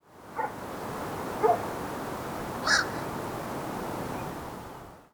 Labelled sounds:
Black-crowned Night Heron (Nycticorax nycticorax)
- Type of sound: flight call
- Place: Luz de Tavira, Tavira, Faro, Portugal
- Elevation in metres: 0
- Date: 2022-02-10 18:41